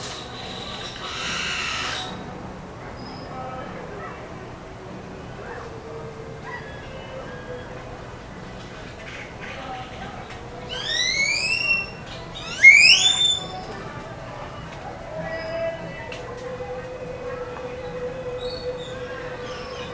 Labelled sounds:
Great-tailed Grackle (Quiscalus mexicanus)